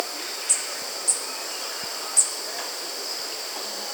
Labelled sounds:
Short-billed Honeycreeper (Cyanerpes nitidus)
- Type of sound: call
- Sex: male
- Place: Reserva Natural Palmarí, Rio Javarí, AM, Brazil
- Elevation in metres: 80
- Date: 2020-10-03 10:00
- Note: Same ind as XC592756